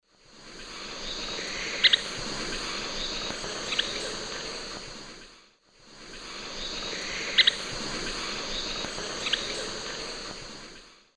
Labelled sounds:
Yellow Tyrannulet (Capsiempis flaveola)
- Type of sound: call
- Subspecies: cerula
- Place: Napo: Río Hollín 17 road km NE Archidona, Ecuador
- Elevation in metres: 750